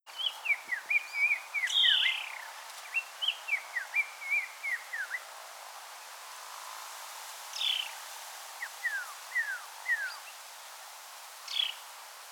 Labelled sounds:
Black-crowned Tchagra (Tchagra senegalus)
- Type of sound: song
- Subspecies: armenus
- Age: adult
- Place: Soames Hotel, Nanyuki, Nyeri County, Kenya
- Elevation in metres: 1900
- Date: 2022-08-03 16:50
- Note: Bird singing on low bush in cultivated area. Recording amplified and high pass filters applied to reduce airstrip and traffic noise using Audacity